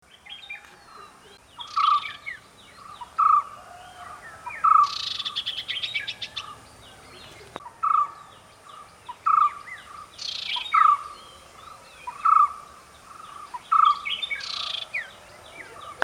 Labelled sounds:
White-cheeked Barbet (Psilopogon viridis)
- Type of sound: song
- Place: Manipal, Udupi, Karnataka, India
- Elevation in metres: 100
- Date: 2018-04-16 07:30